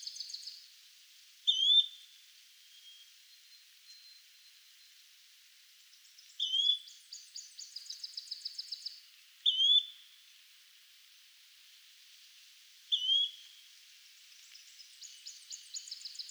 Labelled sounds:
Yellow-bellied Flycatcher (Empidonax flaviventris)
- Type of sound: call